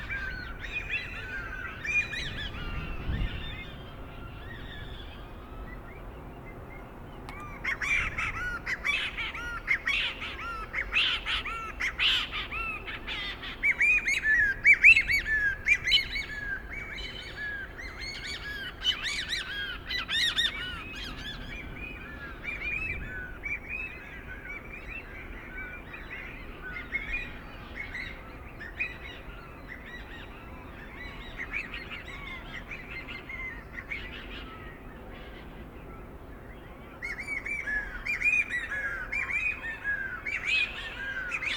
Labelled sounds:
Boyd's Shearwater (Puffinus boydi)